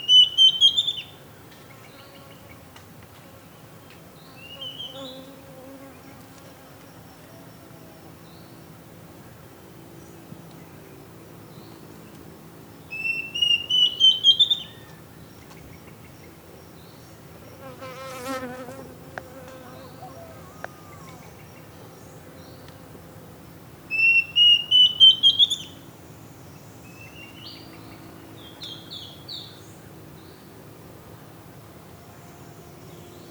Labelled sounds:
Northern Chestnut-tailed Antbird (Sciaphylax castanea)
- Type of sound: song